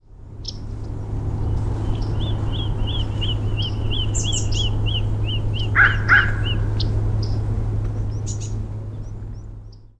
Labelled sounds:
Wrentit (Chamaea fasciata)
- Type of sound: song
- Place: Los Osos, Montana de Oro Campground, San Luis Obispo County, California, United States
- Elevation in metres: 20
- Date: 2020-11-14 12:09